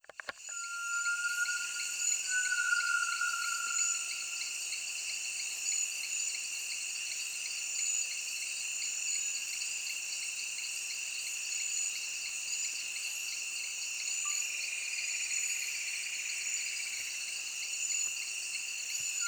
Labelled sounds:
Great Tinamou (Tinamus major)
- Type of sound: song
- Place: Kabalebo, Suriname
- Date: 2023-02-23 19:00